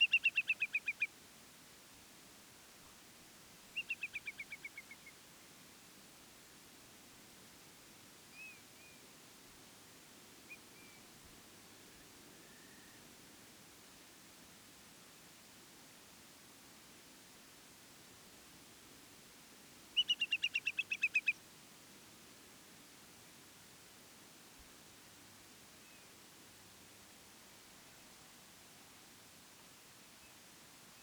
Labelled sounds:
Eurasian Whimbrel (Numenius phaeopus)